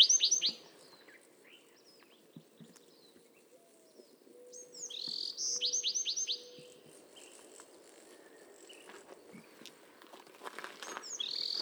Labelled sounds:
Bewick's Wren (Thryomanes bewickii)